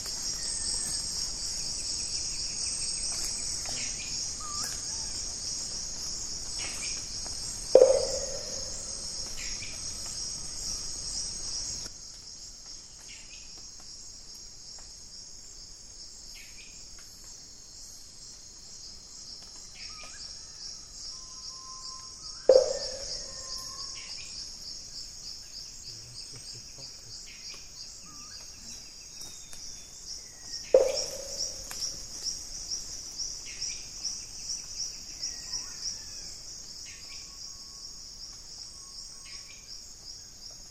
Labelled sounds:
Red-necked Woodpecker (Campephilus rubricollis)
- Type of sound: drumming